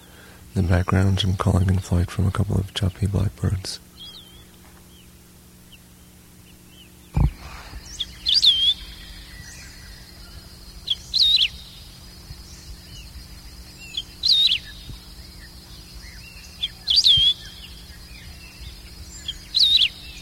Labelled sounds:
Wedge-tailed Grass Finch (Emberizoides herbicola)
- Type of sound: song